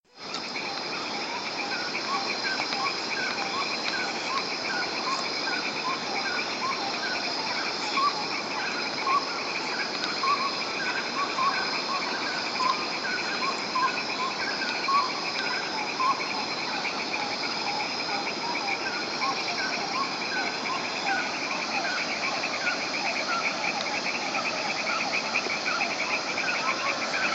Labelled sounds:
Grey-cowled Wood Rail (Aramides cajaneus)
- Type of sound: song
- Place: Santa María, Boyacá, Colombia
- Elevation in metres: 800
- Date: 2016-05-14 05:00